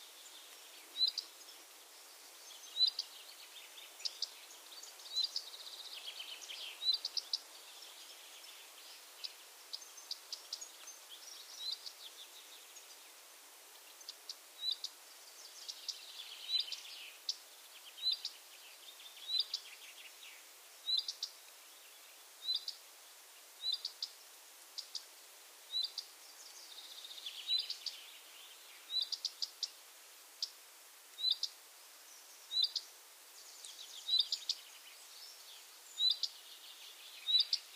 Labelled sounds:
Common Redstart (Phoenicurus phoenicurus)
- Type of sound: begging call, call
- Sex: female, male
- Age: juvenile
- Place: dehesa san francisco, santa olalla del cala, huelva, andalucía, Spain
- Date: 2016-05-21